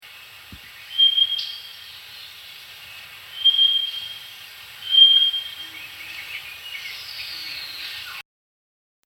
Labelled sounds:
White-tailed Flycatcher (Cyornis concretus)
- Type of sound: call
- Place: Cuc Phuong, Vietnam